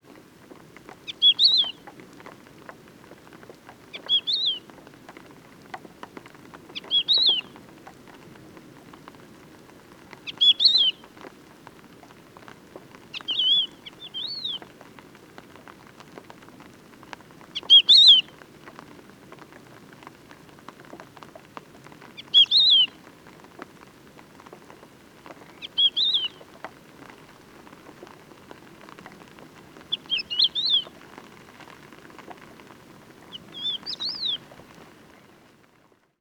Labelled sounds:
Thekla's Lark (Galerida theklae)
- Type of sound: call
- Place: Arribes del Duero, Miranda, Spain
- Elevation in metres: 650
- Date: 2013-03-31 15:41
- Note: Soft rain